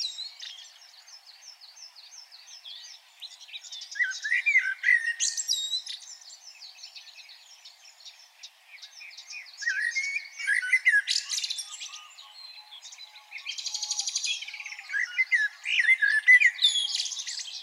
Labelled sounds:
Common Blackbird (Turdus merula)
- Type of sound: song